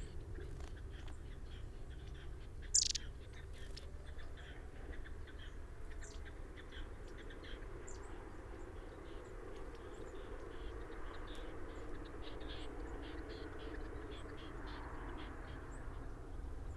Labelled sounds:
Long-tailed Tit (Aegithalos caudatus)
- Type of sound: call